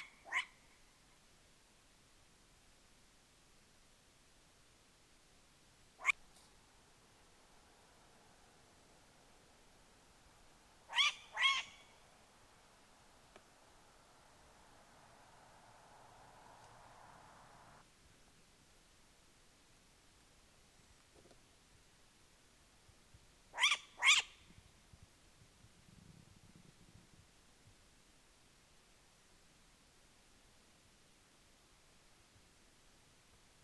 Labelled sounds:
Long-eared Owl (Asio otus)
- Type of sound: alarm call